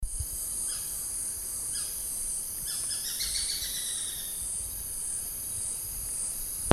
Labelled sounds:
Japanese Sparrowhawk (Accipiter gularis)
- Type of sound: call
- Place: Beutong, Kabupaten Nagan Raya, Aceh, Indonesia
- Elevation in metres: 1400
- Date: 2019-12-05 06:30
- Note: Presence of 2 individuals with interaction, 1 calling